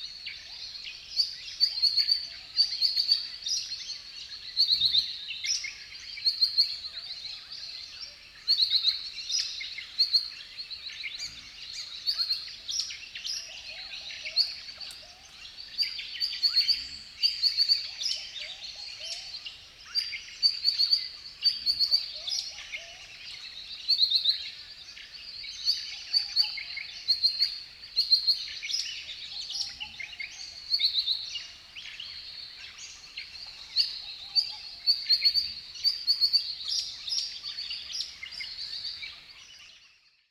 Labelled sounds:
White-throated Honeyeater (Melithreptus albogularis)
- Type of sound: song